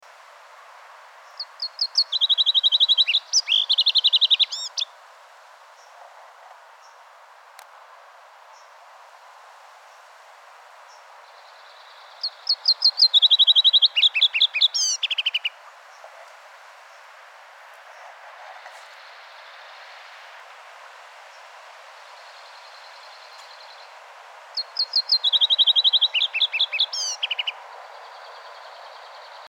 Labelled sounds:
Taiga Flycatcher (Ficedula albicilla)
- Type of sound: song
- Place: Yamalo-Nenetskiy Autonomous Okrug, Russia, Russian Federation
- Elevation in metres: 100
- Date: 2009-06-23 15:50
- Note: Bird seen. Ssp regularly split as F. albicilla, Taiga Flycatcher and comparing this recording to parva I know, that reflect reality better, perhaps!